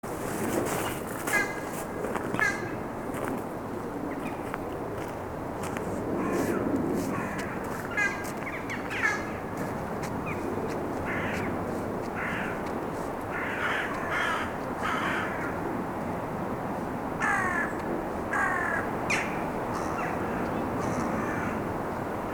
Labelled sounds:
Hooded Crow (Corvus cornix)
- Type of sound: call, song
- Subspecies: cornix
- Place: Cheboksary, gorod Cheboksary, Республика Чувашская - Чувашия, Russian Federation
- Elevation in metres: 190
- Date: 2015-01-04 10:30